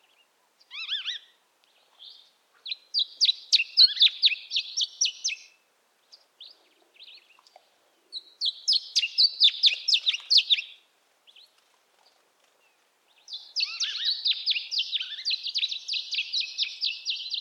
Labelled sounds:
Cape Bunting (Emberiza capensis)
- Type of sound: call, song
- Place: Makana Local Municipality (near Glen Ambrose), Western District, Eastern Cape, South Africa
- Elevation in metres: 400
- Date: 2021-08-21 08:00